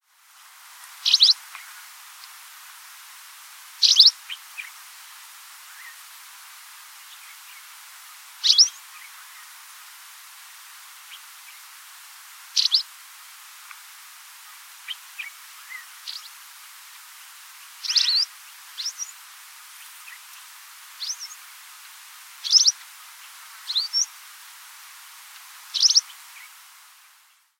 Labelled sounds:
Streaky-headed Seedeater (Crithagra gularis)
- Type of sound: call
- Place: Southwell, near Port Alfred, Eastern Cape, South Africa
- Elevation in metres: 260
- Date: 2018-04-21 10:27
- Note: Calling from a low bush near farmland